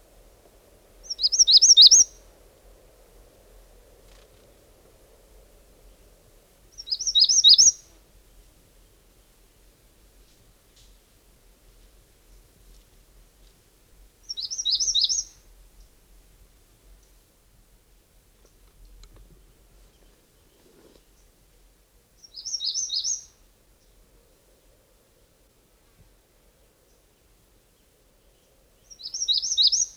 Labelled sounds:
Magnolia Warbler (Setophaga magnolia)
- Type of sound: song